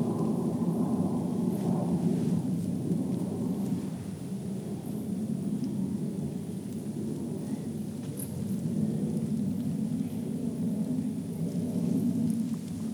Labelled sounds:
Tawny Owl (Strix aluco)
- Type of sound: song